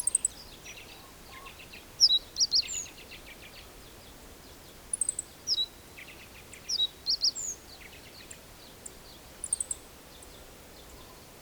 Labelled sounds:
Meadow Bunting (Emberiza cioides)